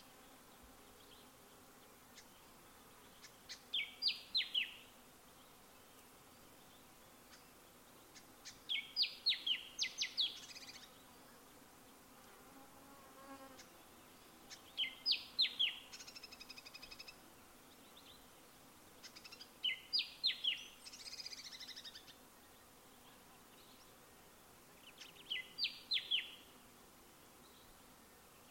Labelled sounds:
Grey Sunbird (Cyanomitra veroxii)
- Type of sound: call